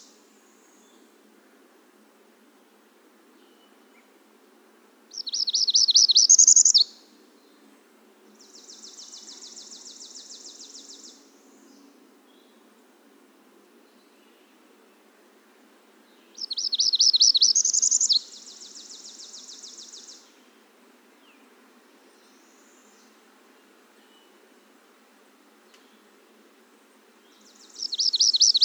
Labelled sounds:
Northern Parula (Setophaga americana)